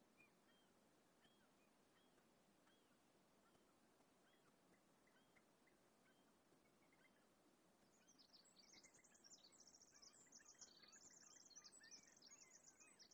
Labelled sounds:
Pacific Wren (Troglodytes pacificus)
- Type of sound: song